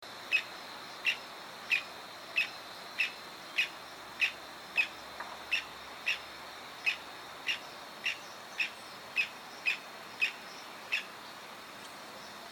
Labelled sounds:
Broad-billed Tody (Todus subulatus)
- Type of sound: song
- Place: Punta Cana, La Altagracia, Dominican Republic
- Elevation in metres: 0
- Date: 2017-07-04 06:30